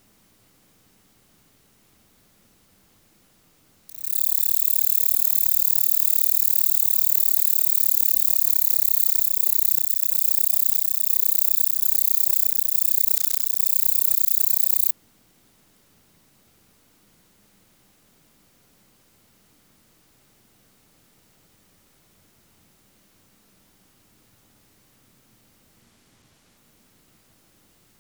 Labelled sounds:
Roesel’s Bush-cricket (Roeseliana roeselii)
- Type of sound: calling song